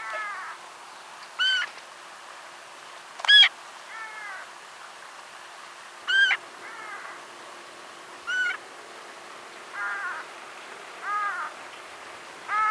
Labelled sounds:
Variable Antshrike (Thamnophilus caerulescens)